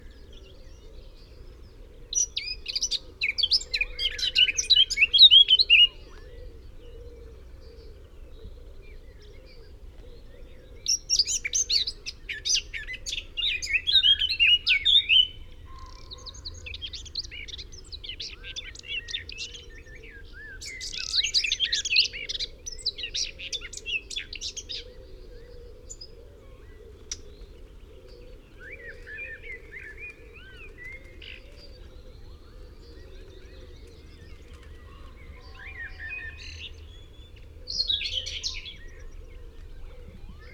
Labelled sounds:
Eurasian Blackcap (Sylvia atricapilla)
- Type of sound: song
- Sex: male
- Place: Ryedale District (near Helperthorpe), North Yorkshire, England, United Kingdom
- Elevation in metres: 80
- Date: 2010-05-09 06:56
- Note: Blackcap song ... not filtered ... parabolic